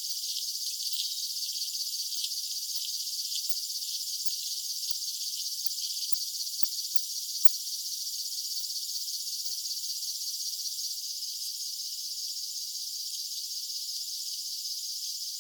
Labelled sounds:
River Warbler (Locustella fluviatilis)
- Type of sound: song